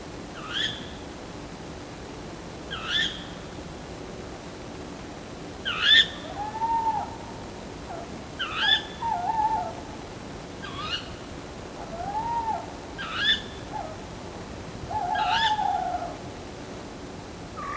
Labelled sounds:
Tawny Owl (Strix aluco)
- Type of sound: call, song
- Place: Massena (near Villeneuve-d'Ascq), Nord, Hauts-de-France, France
- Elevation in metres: 30
- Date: 2022-10-06 03:09
- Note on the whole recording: SNR(ISO/ITU) of -34.74dB, computed with Ulf Elman's Macro for Audacity Normalized at -3dB